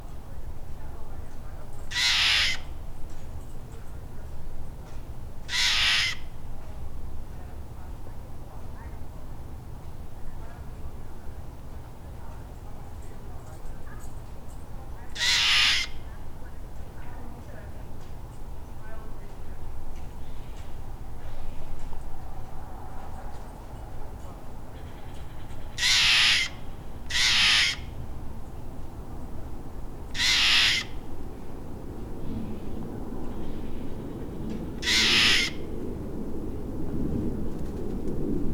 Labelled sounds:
Steller's Jay (Cyanocitta stelleri)
- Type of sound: call
- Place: Sanitas Valley, Boulder, Boulder County, Colorado, United States
- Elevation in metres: 1800
- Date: 2013-03-28 08:20
- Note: Same session as XC172421. Raspy complaint calls. Habitat is foothill ponderosa pine woodland